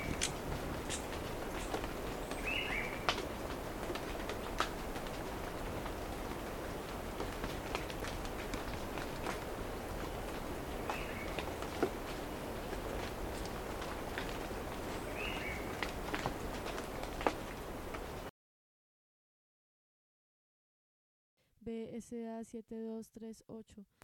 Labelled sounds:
Grey-breasted Wood Wren (Henicorhina leucophrys)